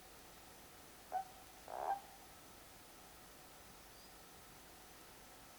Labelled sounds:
Common Sandpiper (Actitis hypoleucos)
- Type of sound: flight call, nocturnal flight call
- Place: Hov, Uppsala, Uppsala län, Sweden
- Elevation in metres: 30
- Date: 2020-05-19 00:32